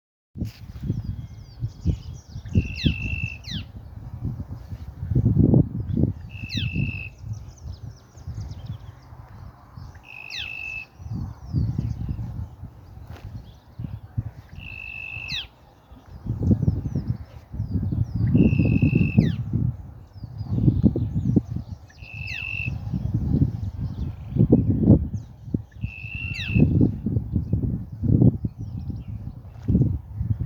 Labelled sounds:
Brubru (Nilaus afer)
- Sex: female, male
- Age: adult
- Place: oldonyosambu, Arusha Region, Tanzania
- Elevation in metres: 1800
- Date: 2020-11-14 10:00
- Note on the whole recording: both sex were together on top of tree like 4meter note the first tone (tyuuu) from record its female